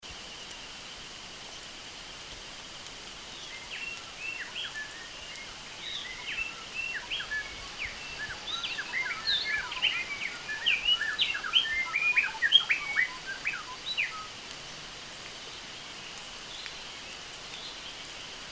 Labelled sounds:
Sooty-headed Wren (Pheugopedius spadix)
- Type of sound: song
- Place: NP Tatama, Pueblo Rico. Risaralda department., Colombia
- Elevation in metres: 1400
- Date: 2010-04-11 8:45